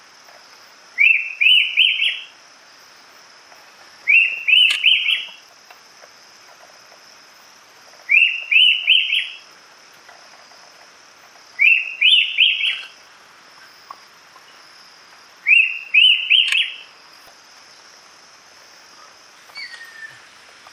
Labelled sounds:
Rufous-tailed Attila (Attila phoenicurus)